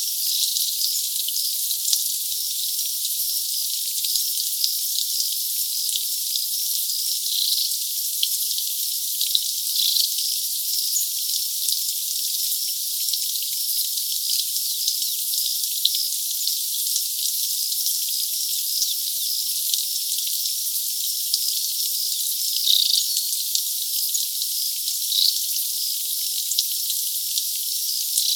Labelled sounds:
Cinnamon Bracken Warbler (Bradypterus cinnamomeus)
- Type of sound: call